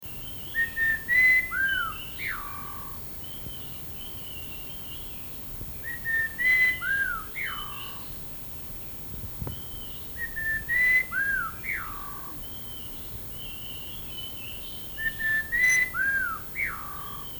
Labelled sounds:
Large Wren-Babbler (Turdinus macrodactylus)
- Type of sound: song
- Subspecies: lepidopleura
- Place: Carita, West Java, Indonesia
- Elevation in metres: 130
- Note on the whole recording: Duetting pair responding to playback